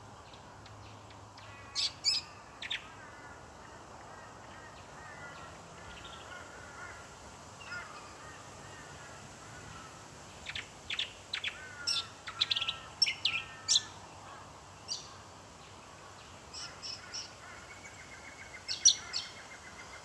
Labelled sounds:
Brown Honeyeater (Lichmera indistincta)
- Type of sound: song